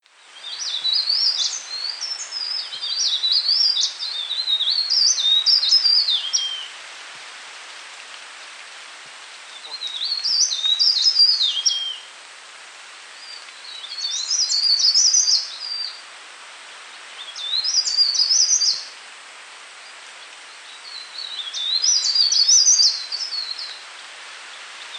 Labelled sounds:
Mountain Leaf Warbler (Phylloscopus trivirgatus)
- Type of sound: song
- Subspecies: trivirgatus
- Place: Sumatra, Kabupaten Dairi, Sumatera Utara, Indonesia
- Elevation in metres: 1700
- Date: 2019-09-14 08:30